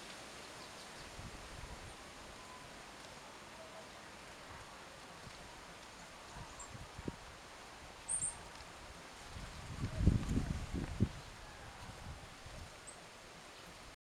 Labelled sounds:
Coal Tit (Periparus ater)
- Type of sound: call